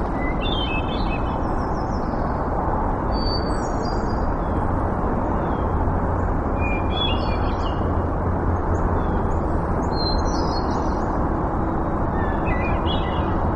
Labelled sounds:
Hermit Thrush (Catharus guttatus)
- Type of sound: song